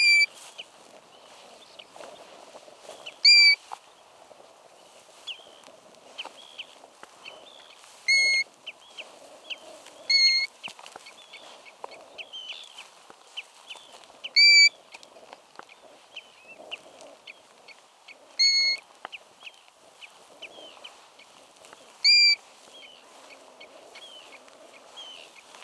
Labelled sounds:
European Golden Plover (Pluvialis apricaria)
- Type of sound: alarm call